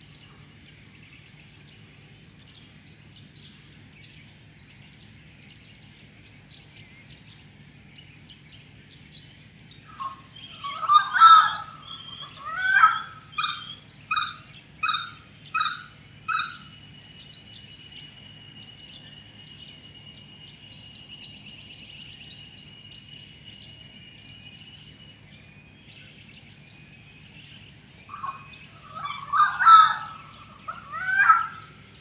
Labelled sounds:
Orange-footed Scrubfowl (Megapodius reinwardt)
- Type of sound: song